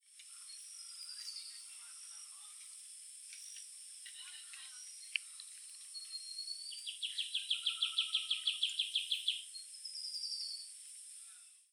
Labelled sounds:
Little Pied Flycatcher (Ficedula westermanni)
- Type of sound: song
- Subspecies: hasselti
- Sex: male
- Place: Cibodas, Jawa Barat, Indonesia
- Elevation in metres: 1600
- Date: 2016-05-16 10:30